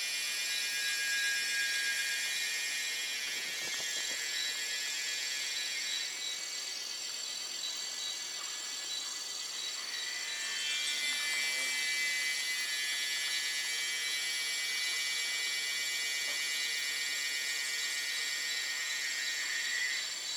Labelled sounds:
Rail-babbler (Eupetes macrocerus)